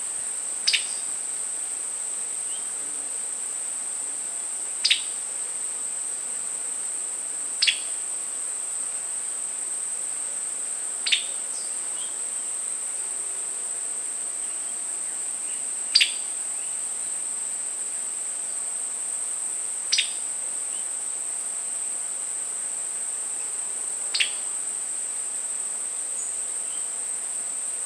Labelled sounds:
Summer Tanager (Piranga rubra)
- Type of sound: call